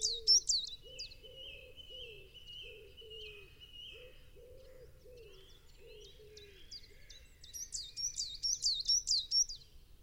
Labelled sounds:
Coal Tit (Periparus ater)
- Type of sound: song